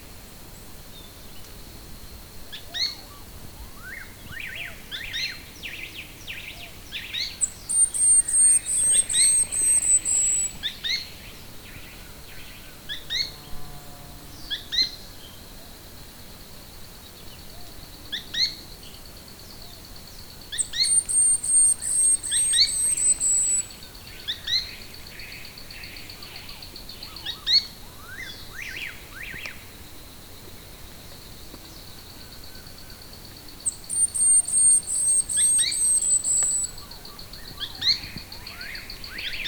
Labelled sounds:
Masked Flowerpiercer (Diglossa cyanea)
- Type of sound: song